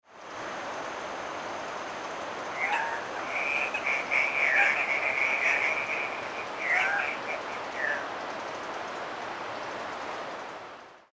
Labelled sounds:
Andean Cock-of-the-rock (Rupicola peruvianus)
- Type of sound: call
- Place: Cock-of-the-Rock Lodge, San Pedro, Pilcopata Road, Dpto. Cusco, Peru
- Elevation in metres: 1400
- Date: 2016-12-24
- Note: at lek